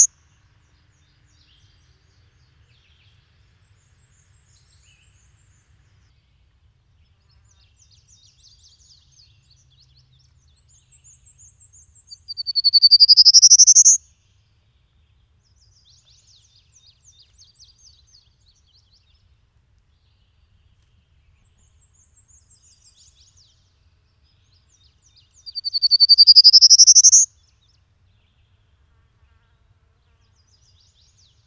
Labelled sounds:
Prairie Warbler (Setophaga discolor)
- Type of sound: song